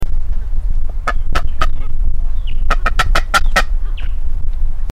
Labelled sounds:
Nazca Booby (Sula granti)
- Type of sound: call
- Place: Genovesa, Galapagos, Ecuador
- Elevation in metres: 0
- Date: 2008-02-12 9:00
- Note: Call from a juvenile